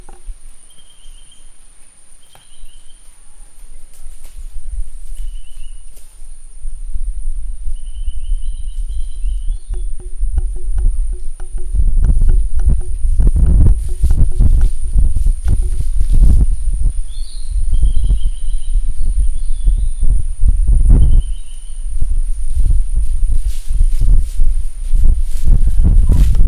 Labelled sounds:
Piratic Flycatcher (Legatus leucophaius)
- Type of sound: song
- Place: vereda Pajonal, Anorí, Antioquia, Colombia
- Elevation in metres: 1100
- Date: 2016-04-07 10:30
- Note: One individual at forest edge. Recording distance was 5 meters